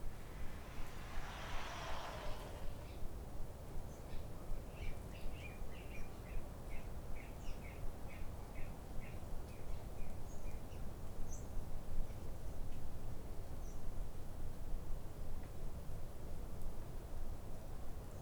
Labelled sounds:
Chatham Snipe (Coenocorypha pusilla)